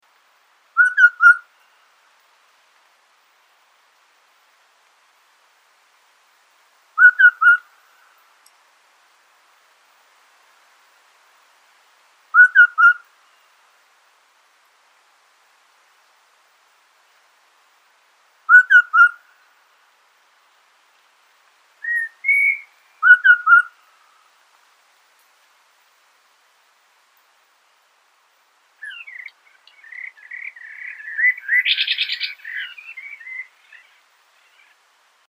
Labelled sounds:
Streak-breasted Scimitar Babbler (Pomatorhinus ruficollis)
- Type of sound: song
- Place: Tam Dao National Park, Vietnam
- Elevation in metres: 1100
- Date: 2010-03-22